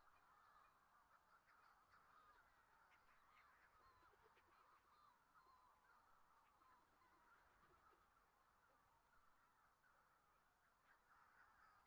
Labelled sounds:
Manx Shearwater (Puffinus puffinus)